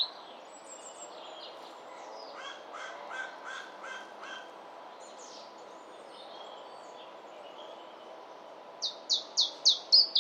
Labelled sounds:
Iberian Chiffchaff (Phylloscopus ibericus)
- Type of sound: song